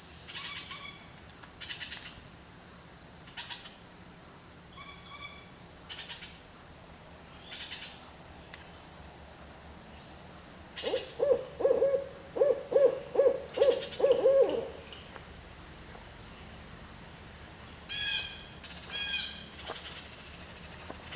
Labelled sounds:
Barred Owl (Strix varia)
- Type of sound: call